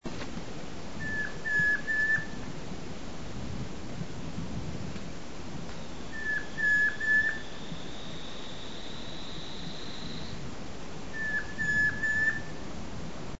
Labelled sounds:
Rufous-faced Antpitta (Grallaria erythrotis)
- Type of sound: song
- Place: Siberia cloud forest, Bolivia
- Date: 2000-09-28